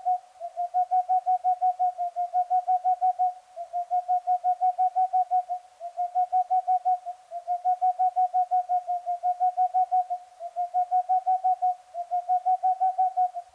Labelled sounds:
Boreal Owl (Aegolius funereus)
- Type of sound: song